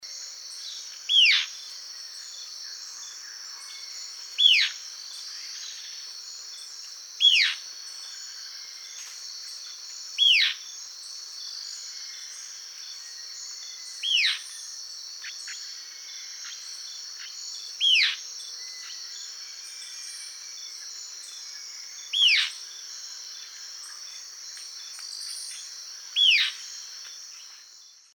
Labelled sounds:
Spix's Warbling Antbird (Hypocnemis striata)
- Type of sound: call
- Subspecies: affinis
- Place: Serra dos Carajás. Grota Funda road, Brazil
- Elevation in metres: 240
- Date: 2005-10-28 08:06
- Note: Terra firme forest. Probably by female